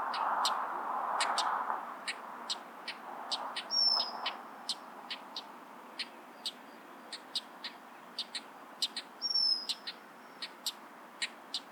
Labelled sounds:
Brewer's Blackbird (Euphagus cyanocephalus)
- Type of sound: call